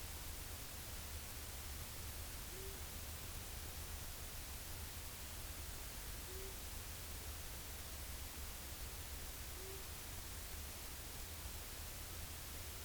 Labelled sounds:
Long-eared Owl (Asio otus)
- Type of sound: song